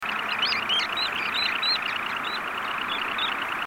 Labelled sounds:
Western Sandpiper (Calidris mauri)
- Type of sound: call
- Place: Safety Sound, Nome Census Area, Alaska, United States
- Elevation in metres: 0
- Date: 2015-05-31 16:21